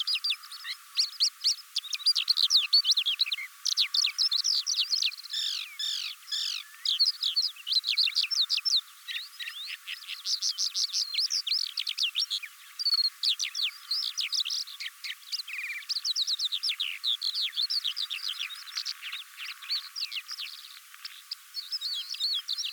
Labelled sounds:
White-winged Lark (Alauda leucoptera)
- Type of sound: song